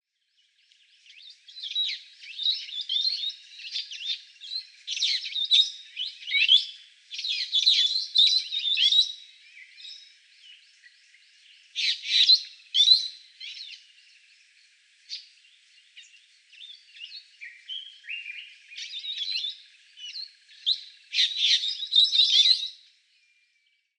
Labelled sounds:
Brown-headed Parrot (Poicephalus cryptoxanthus)
- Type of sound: call
- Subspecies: cryptoxanthus
- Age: adult
- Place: Kruger Park (near Malelane), Ehlanzeni District Municipality, Mpumalanga, South Africa
- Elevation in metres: 360
- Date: 2022-12-17 08:10